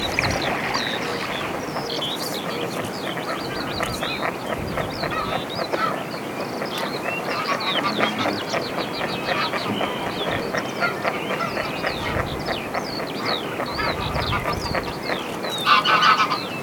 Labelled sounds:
Red-breasted Merganser (Mergus serrator)
- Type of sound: call
- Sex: male
- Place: Wallnau Waterfowl Reserve - Fehmarn, Schleswig-Holstein, Germany
- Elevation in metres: 0
- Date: 2017-04-21 07:00
- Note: calls of two males chasing each other during display fights, two females (not the ones calling) are watching a little distance away